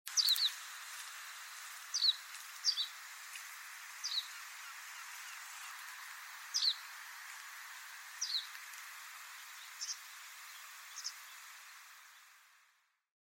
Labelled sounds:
White Wagtail (Motacilla alba)
- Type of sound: call
- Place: Estuário do Âncora, Caminha, Viana do Castelo, Portugal
- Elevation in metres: 0
- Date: 2021-12-12 09:36